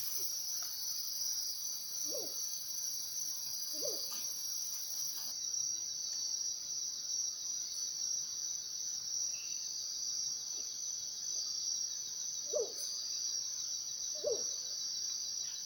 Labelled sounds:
Mottled Owl (Strix virgata)
- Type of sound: song
- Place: El Valle de Antón, Coclé Province, Panama
- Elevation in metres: 600
- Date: 2021-05-02 21:49
- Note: Unedited recording. Lots of noise from insects and a creek